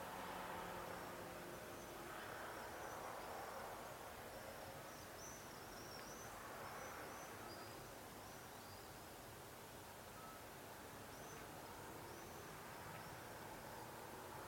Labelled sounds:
Common Swift (Apus apus)
- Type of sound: call, flight call, nocturnal flight call
- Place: Bidasoaldea (near Hondarribia), Gipuzkoa, Euskadi, Spain
- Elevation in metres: 10
- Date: 2021-05-09 23:30